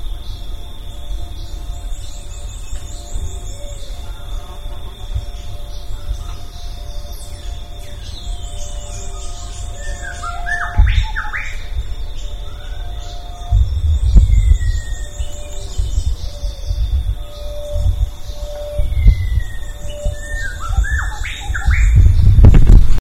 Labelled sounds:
Whiskered Wren (Pheugopedius mystacalis)
- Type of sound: song